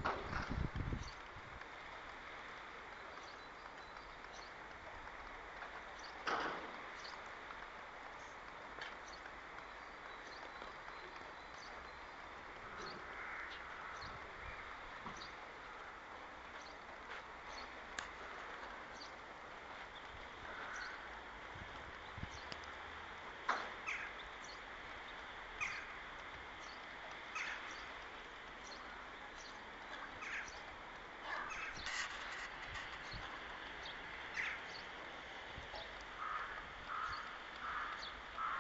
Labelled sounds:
Eurasian Tree Sparrow (Passer montanus)
- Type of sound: song